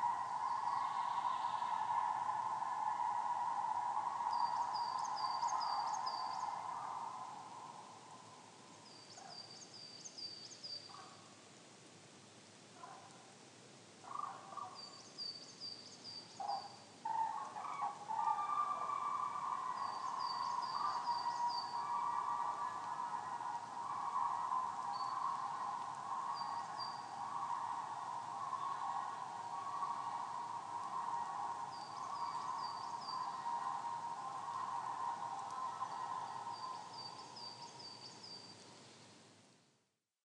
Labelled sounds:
Common Crane (Grus grus)
- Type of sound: song